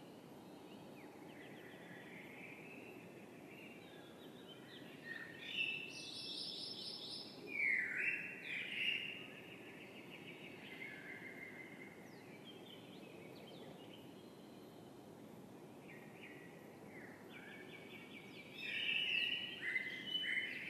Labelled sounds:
Chinese Blackbird (Turdus mandarinus)